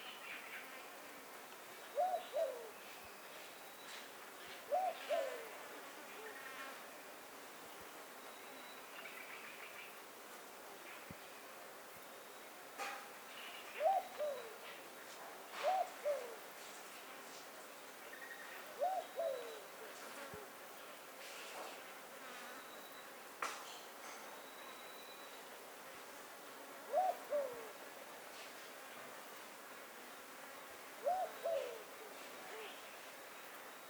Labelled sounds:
Burmese Collared Dove (Streptopelia xanthocycla)
- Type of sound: song
- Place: Sagaing Hill, Myanmar
- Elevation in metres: 180
- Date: 2019-10-30 12:32